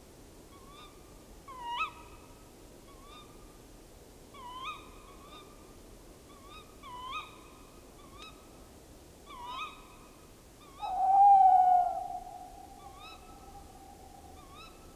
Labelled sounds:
Tawny Owl (Strix aluco)